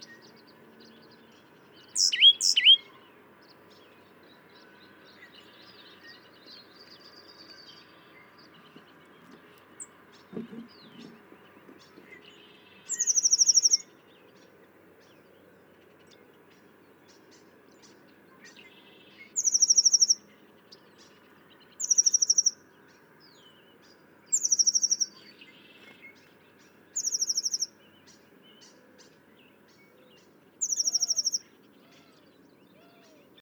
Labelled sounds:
Oak Titmouse (Baeolophus inornatus)
- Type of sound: song